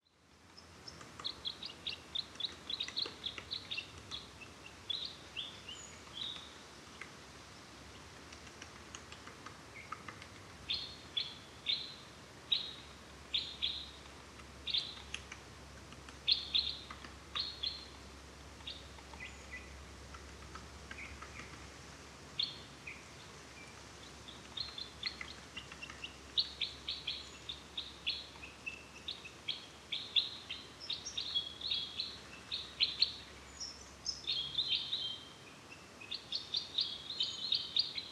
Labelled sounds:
Red Crossbill (Loxia curvirostra)
- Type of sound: flight call, song
- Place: Stor-Bränntjärnmyran, Vindeln Municipality, Västerbottens län, Sweden
- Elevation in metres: 220
- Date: 2023-09-27 07:00
- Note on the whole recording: SNR 42dB (ISO/ITU). Call type N4/C